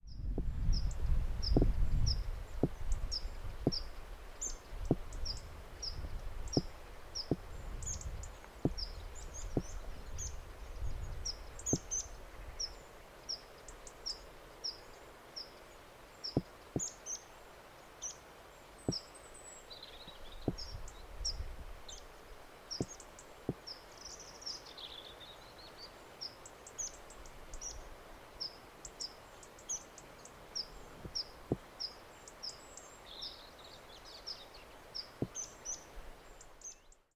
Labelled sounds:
Meadow Pipit (Anthus pratensis)
- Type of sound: alarm call, flight call
- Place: Derrycassan, Ireland
- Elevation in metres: 20
- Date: 2020-07-11 08:00
- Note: Agitation and flight calls from bird on wires over improved pasture. Also European Robin singing and calling in background